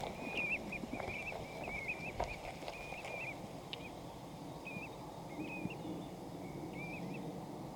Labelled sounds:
Common Ringed Plover (Charadrius hiaticula)
- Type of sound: flight call
- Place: Limours, Essonne, Île-de-France, France
- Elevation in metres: 180
- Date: 2018-05-17 20:30
- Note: 8 birds flying away from a stagnant pool